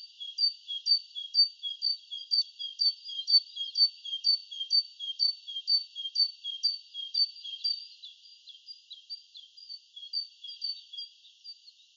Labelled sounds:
Great Tit (Parus major)
- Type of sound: song